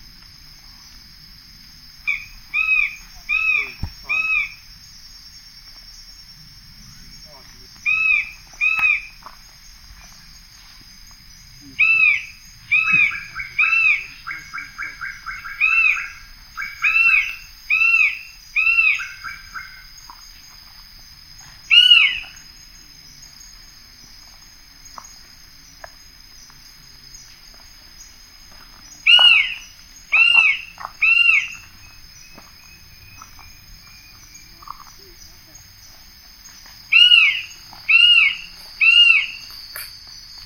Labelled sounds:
Banded Woodpecker (Chrysophlegma miniaceum)
- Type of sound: alarm call, call
- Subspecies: malaccense
- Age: adult
- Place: Way Kambas NP, Lampung, Sumatra, Indonesia
- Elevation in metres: 30
- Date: 2016-04-12 09:00